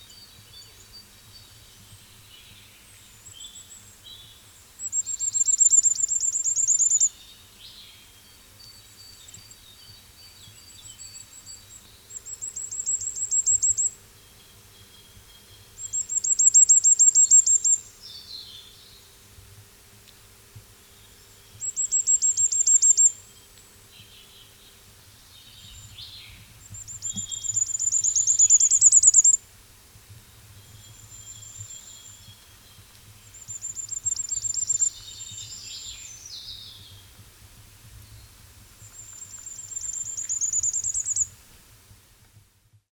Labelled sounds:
Common Firecrest (Regulus ignicapilla)